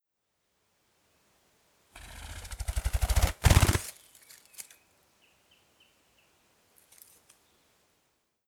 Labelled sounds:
Hazel Grouse (Tetrastes bonasia)
- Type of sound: wing flutter
- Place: Överrödå, Umeå, Västerbottens län, Sweden
- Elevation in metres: 280
- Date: 2021-06-07 20:00